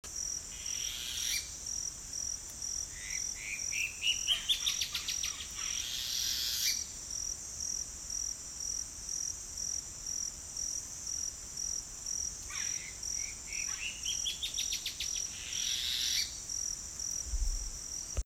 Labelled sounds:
Dusky-throated Antshrike (Thamnomanes ardesiacus)
- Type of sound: song
- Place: Centro de Investigación y Conservación de Río Los Amigos (CICRA), Peru
- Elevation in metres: 260
- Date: 2018-05-23 07:00